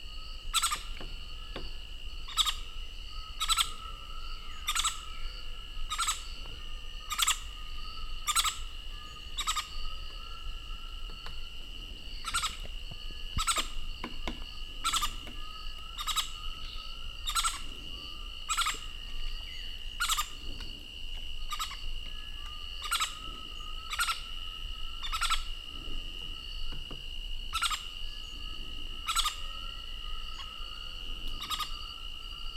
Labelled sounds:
Crimson-crested Woodpecker (Campephilus melanoleucos)
- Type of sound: call